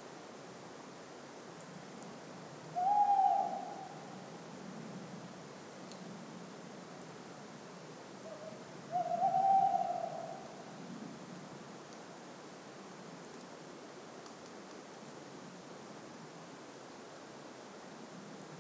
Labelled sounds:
Tawny Owl (Strix aluco)
- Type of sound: song